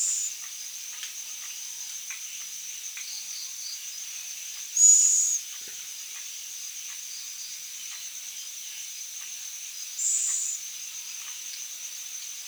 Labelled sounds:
Sunda Scops Owl (Otus lempiji)
- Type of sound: begging call